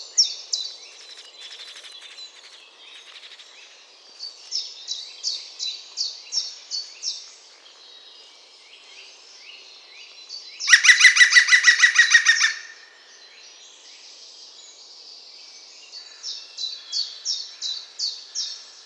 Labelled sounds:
European Green Woodpecker (Picus viridis)
- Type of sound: song, wing beats
- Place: Ville-d'Avray, Hauts-de-Seine, Île-de-France, France
- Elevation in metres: 120
- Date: 2020-04-04 07:00